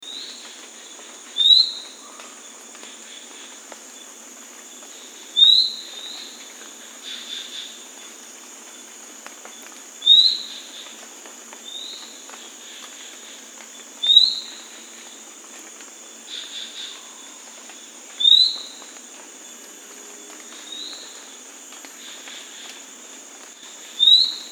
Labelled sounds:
Malayan Black-capped Babbler (Pellorneum nigrocapitatum)
- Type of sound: call
- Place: Johor, Panti Forest Reserve, Bunker Trail, c.1km, Malaysia
- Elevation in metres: 30
- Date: 2012-12-01 08:30
- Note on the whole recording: On the forest floor, but not seen